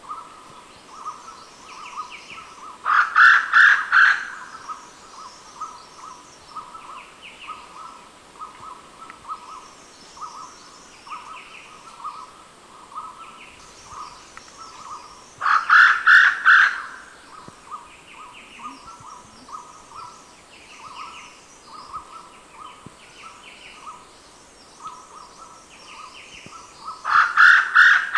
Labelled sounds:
Grey Peacock-Pheasant (Polyplectron bicalcaratum)
- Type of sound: call